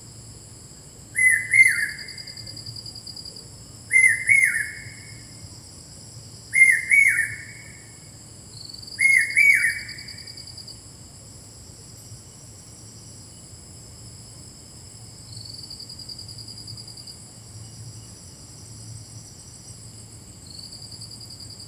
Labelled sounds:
Common Hawk-Cuckoo (Hierococcyx varius)
- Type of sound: call